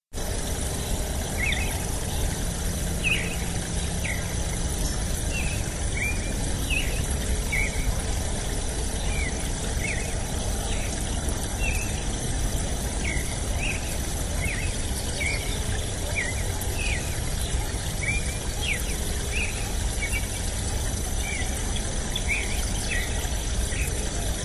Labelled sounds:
Creamy-bellied Thrush (Turdus amaurochalinus)
- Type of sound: song
- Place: Arenitas Blancas, Salto, Uruguay
- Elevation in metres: 10
- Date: 2016-10-30 07:30